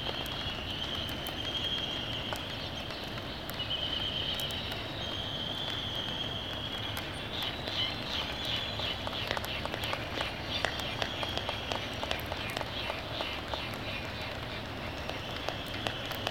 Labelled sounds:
Laysan Albatross (Phoebastria immutabilis)